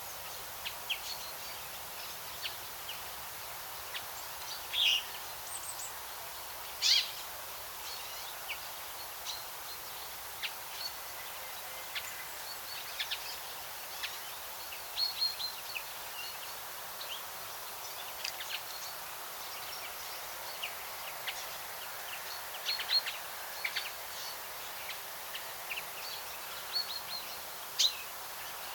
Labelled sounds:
Brambling (Fringilla montifringilla)
- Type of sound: call
- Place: Mala Mlaka, City of Zagreb, Croatia
- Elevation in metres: 110
- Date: 2023-10-13 08:30